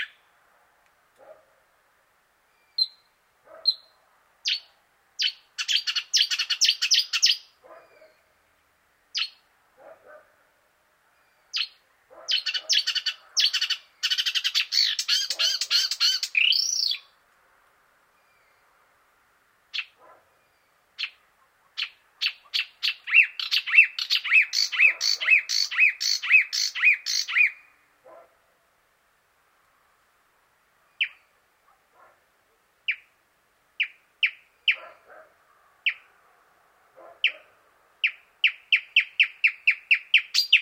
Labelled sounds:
Marsh Warbler (Acrocephalus palustris)
- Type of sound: song